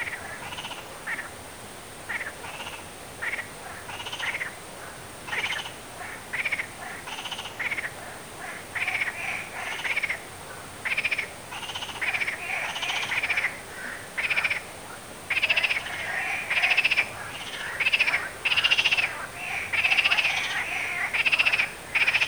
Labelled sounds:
Levante water frog (Pelophylax bedriagae)